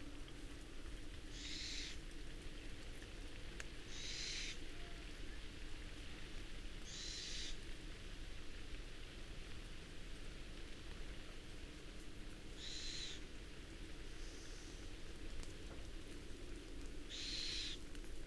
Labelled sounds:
Little Owl (Athene noctua)
- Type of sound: call